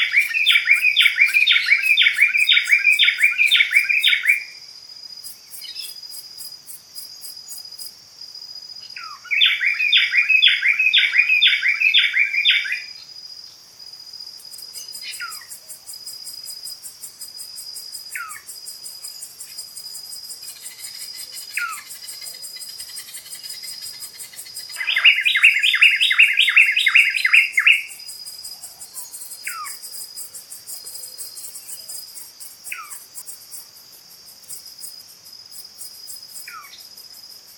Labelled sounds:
Buff-breasted Wren (Cantorchilus leucotis)